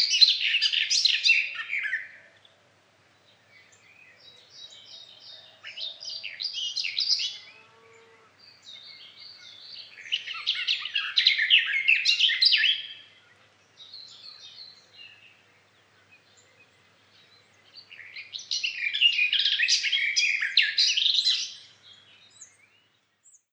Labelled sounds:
Garden Warbler (Sylvia borin)
- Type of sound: song